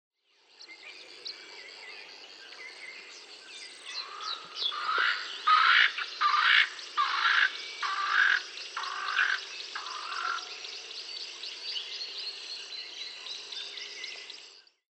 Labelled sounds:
Swainson's Spurfowl (Pternistis swainsonii)
- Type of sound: call
- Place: Mkushi farm region, Central province, Zambia
- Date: 2017-12-15 06:45
- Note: Bird seen, showing dark legs